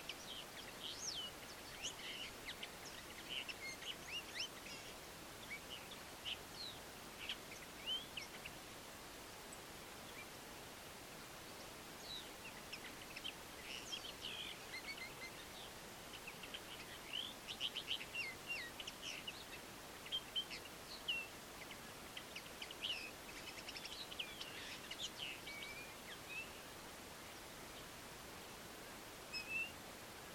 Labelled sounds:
Common Linnet (Linaria cannabina)